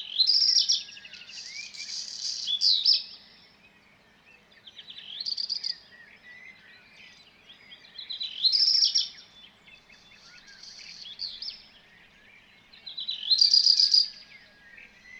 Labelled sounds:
Black Redstart (Phoenicurus ochruros)
- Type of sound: song